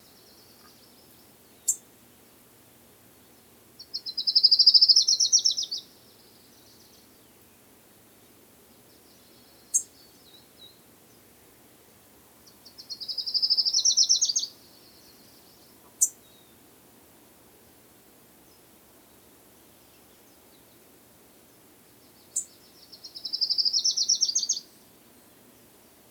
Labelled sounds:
Lucy's Warbler (Leiothlypis luciae)
- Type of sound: call, song
- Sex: male
- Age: adult
- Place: Finisterra, Pima County, Arizona, United States
- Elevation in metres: 950
- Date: 2024-03-23 08:00
- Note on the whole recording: Trimmed, normalized, and HP filtered below 250 Hz. Target bird singing from the top of a mesquite, counter-singing with a more distant individual